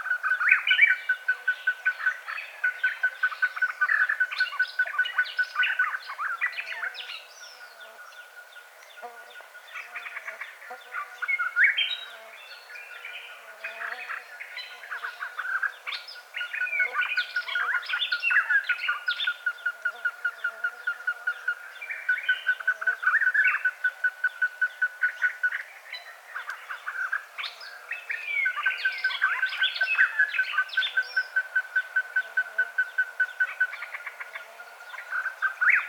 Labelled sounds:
Little Greenbul (Eurillas virens)
- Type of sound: song